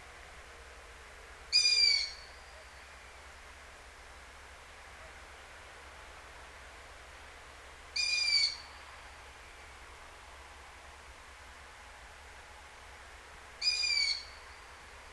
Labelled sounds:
Long-eared Owl (Asio otus)